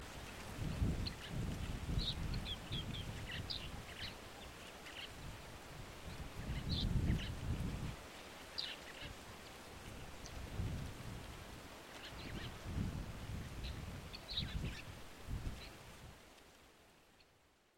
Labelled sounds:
Chestnut-backed Sparrow-Lark (Eremopterix leucotis)
- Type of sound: song
- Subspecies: melanocephalus
- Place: Parc du W, Tillabéri Region, Niger
- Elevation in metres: 200
- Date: 2018-12-12 11:00